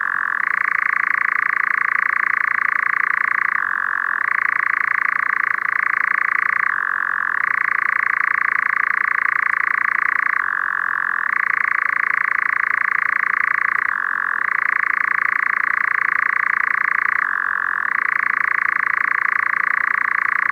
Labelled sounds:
European Nightjar (Caprimulgus europaeus)
- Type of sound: song